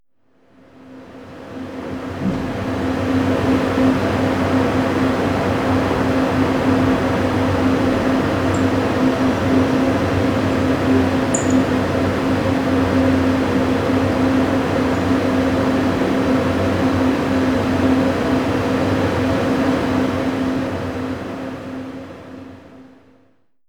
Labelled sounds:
Song Thrush (Turdus philomelos)
- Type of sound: flight call, nocturnal flight call
- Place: Castelnau-le-Lez, Hérault, Occitanie, France
- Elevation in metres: 40
- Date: 2020-04-03 02:00